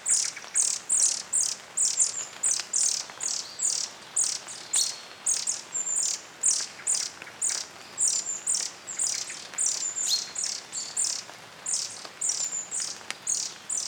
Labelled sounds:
Long-tailed Tit (Aegithalos caudatus)
- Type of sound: call